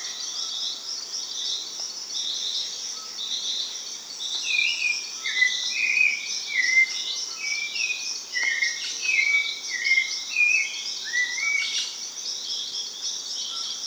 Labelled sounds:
Hauxwell's Thrush (Turdus hauxwelli)
- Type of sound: song